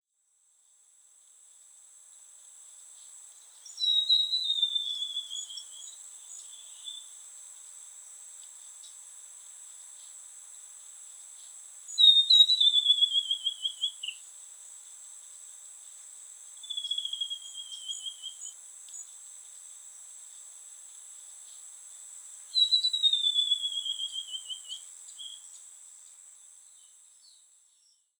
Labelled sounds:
Cinnamon Becard (Pachyramphus cinnamomeus)
- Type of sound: song
- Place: Teribe River, Charagre, Panama
- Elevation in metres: 30
- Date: 2023-12-12 09:13